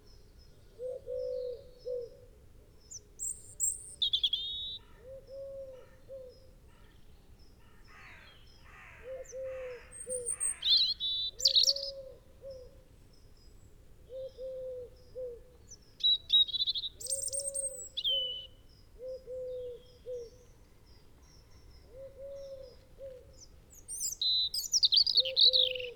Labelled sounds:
European Robin (Erithacus rubecula)
- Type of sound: song